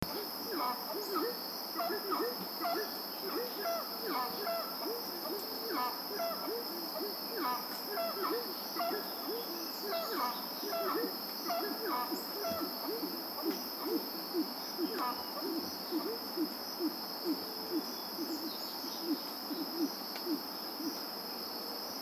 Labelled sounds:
Horned Screamer (Anhima cornuta)
- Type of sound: song
- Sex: female, male
- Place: Riolândia, Riolândia, São Paulo, Brazil
- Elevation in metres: 460
- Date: 2021-03-25 07:00